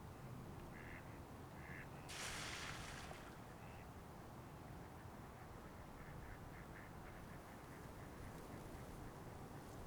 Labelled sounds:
Mallard (Anas platyrhynchos)
- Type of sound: call, flight call, landing on the water
- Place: Gmina Rydzyna (near Kłoda), leszczyński, Wielkopolskie, Poland
- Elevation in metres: 80
- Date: 2021-03-16 14:35